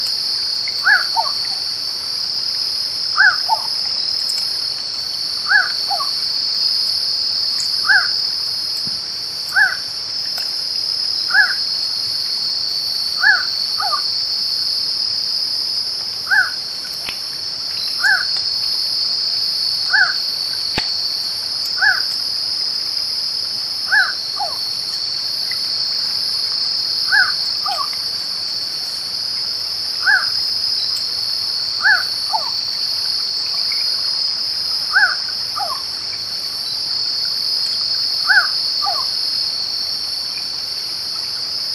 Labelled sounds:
Sungrebe (Heliornis fulica)
- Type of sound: song
- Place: Setor Samambaia, mata seca, perto da UFG-Agronomia, Goiânia-Goiás, Brazil
- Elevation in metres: 750
- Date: 2019-04-09 5:44